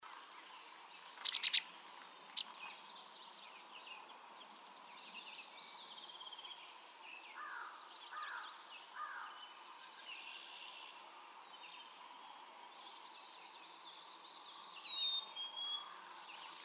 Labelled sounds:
Black-capped Chickadee (Poecile atricapillus)
- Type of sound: call, song
- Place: Powerscourt, Le Haut-Saint-Laurent, Québec, Canada
- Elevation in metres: 100
- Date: 2016-06-05 07:16
- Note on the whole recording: Two individuals vocalizing and foraging from the top of small trees. Two additional individuals seen at a distance. Habitat: young deciduous forest, shrubland, field